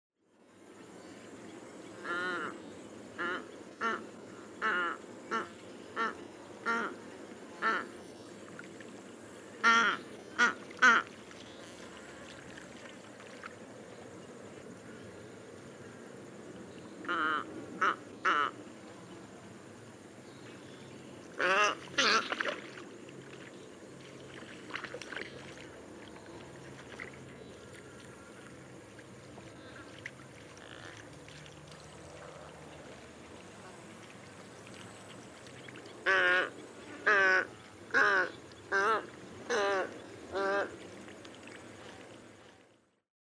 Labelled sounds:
Tricolored Heron (Egretta tricolor)
- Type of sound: call
- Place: Biolab Road, Canaveral National Seashore, Brevard County, Florida, United States
- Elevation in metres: 0
- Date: 2013-07-18 11:52
- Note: called while actively feeding, these are the most common vocalizations that I hear from Tricolored Herons